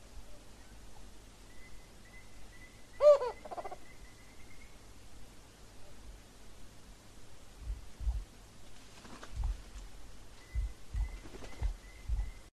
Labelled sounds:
Jocotoco Antpitta (Grallaria ridgelyi)